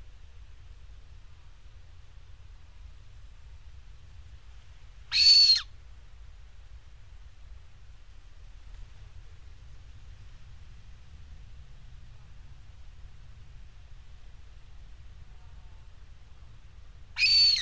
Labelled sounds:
Montagu's Harrier (Circus pygargus)
- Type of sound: call